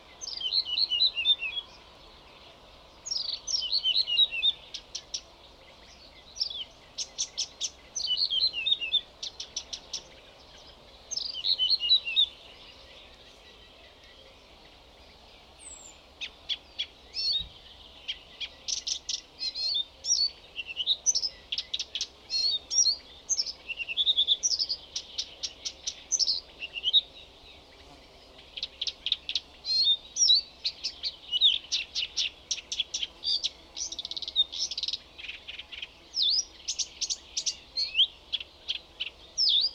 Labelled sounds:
Blyth's Reed Warbler (Acrocephalus dumetorum)
- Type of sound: song